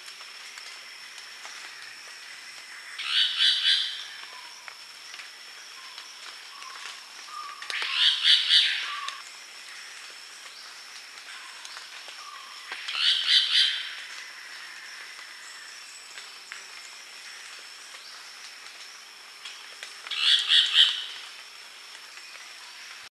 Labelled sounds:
Pernambuco Foliage-gleaner (Automolus lammi)
- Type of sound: song